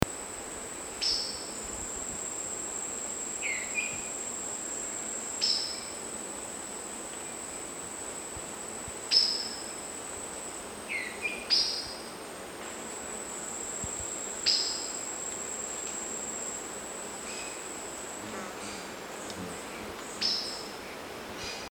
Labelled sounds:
Plain-brown Woodcreeper (Dendrocincla fuliginosa)
- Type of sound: call
- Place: Reserva Biologica do Gurupi, Brazil
- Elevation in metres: 190
- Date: 2019-12-03 07:00